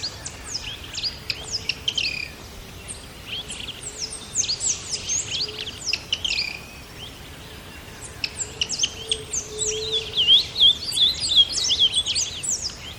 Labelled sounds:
Pearly-vented Tody-Tyrant (Hemitriccus margaritaceiventer)
- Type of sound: song